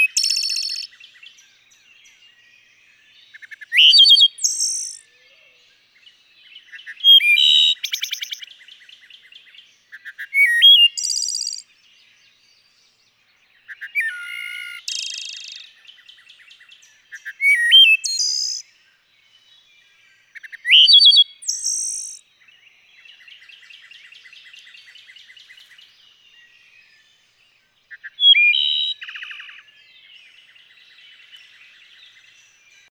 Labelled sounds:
Wood Thrush (Hylocichla mustelina)
- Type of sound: dawn song